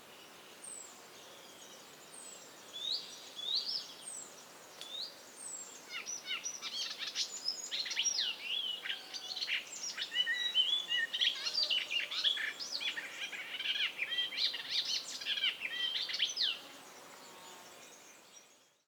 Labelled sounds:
Icterine Warbler (Hippolais icterina)
- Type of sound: song